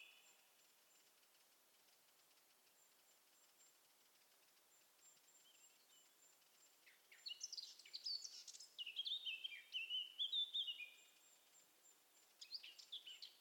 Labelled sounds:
Eurasian Blackcap (Sylvia atricapilla)
- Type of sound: song